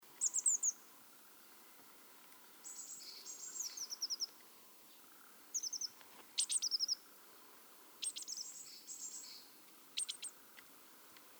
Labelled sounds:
Eurasian Blue Tit (Cyanistes caeruleus)
- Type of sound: song
- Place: Helgøya, Ringsaker, Hedmark, Norway
- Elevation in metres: 280
- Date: 2022-02-22 14:42